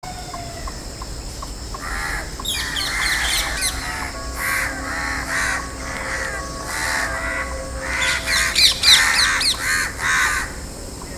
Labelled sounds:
Rose-ringed Parakeet (Psittacula krameri)
- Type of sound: call
- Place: Bardez (near Calangute), North Goa, Goa, India
- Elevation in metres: 10
- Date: 2013-11-30 05:30